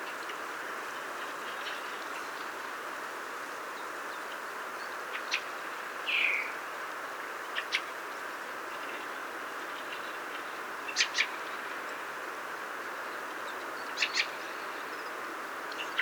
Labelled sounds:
Ring Ouzel (Turdus torquatus)
- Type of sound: song